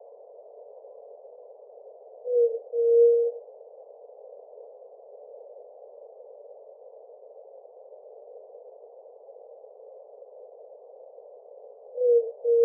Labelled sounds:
White-tipped Dove (Leptotila verreauxi)
- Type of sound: song
- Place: Villa Carlos Paz, Punilla, Córdoba, Argentina
- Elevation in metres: 700
- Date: 2023-07-11 09:00